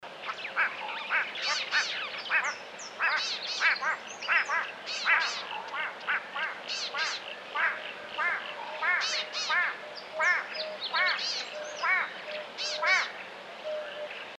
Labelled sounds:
White-bellied Go-away-bird (Crinifer leucogaster)
- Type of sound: call
- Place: Sagala Lodge, Tsavo West, Kenya
- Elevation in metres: 600
- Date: 2018-12-07 16:46